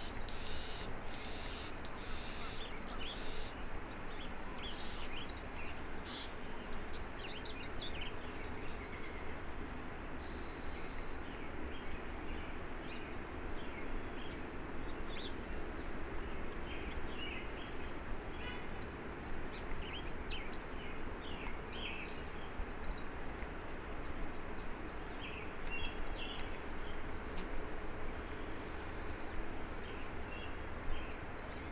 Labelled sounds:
Warbling Vireo (Vireo gilvus)